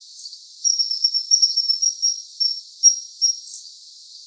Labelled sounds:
Common Kingfisher (Alcedo atthis)
- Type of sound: call
- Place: Augsburg, Lech km: 49, 6, Germany
- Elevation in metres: 500
- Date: 2013-08-26 08:00